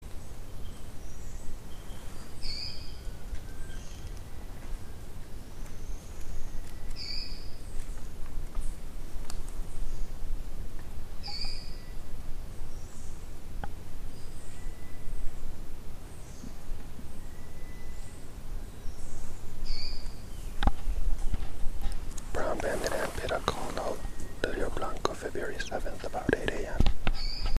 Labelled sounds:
Brown-banded Antpitta (Grallaria milleri)
- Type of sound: call
- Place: Rio Blanco Reserve. Manizales. Caldas, Colombia
- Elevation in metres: 2400
- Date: 2013-02-07 08:00